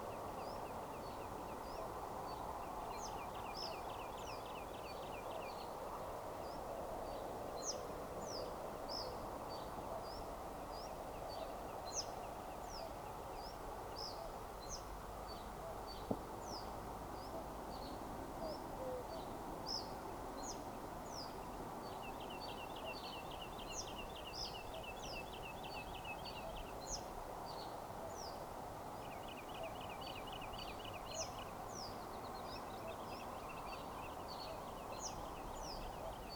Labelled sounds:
Common Reed Bunting (Emberiza schoeniclus)
- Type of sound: song